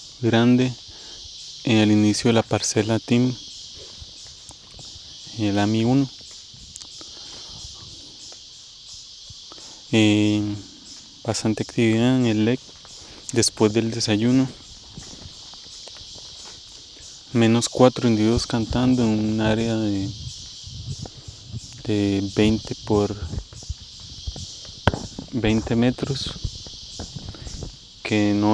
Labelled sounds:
Long-billed Hermit (Phaethornis longirostris)
- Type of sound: song